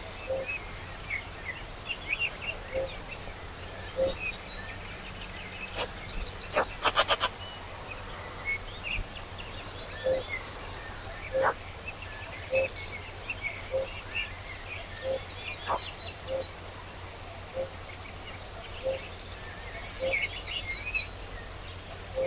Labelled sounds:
Common Cuckoo (Cuculus canorus)